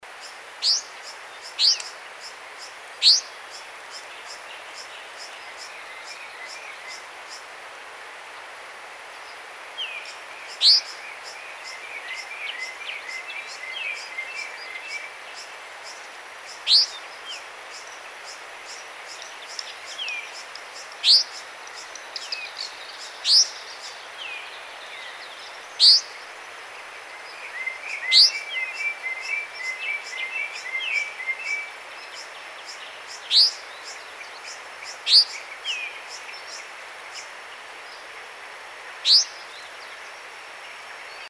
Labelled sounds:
Baglafecht Weaver (Ploceus baglafecht)
- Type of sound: call
- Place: Kirinyaga County, Kenya
- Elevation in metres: 2100
- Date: 2018-11-13 17:42